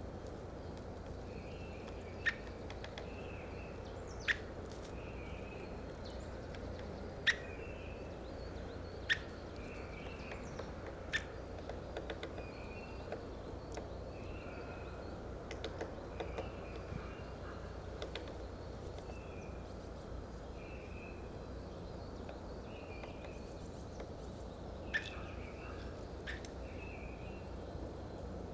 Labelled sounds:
White-backed Woodpecker (Dendrocopos leucotos)
- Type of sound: call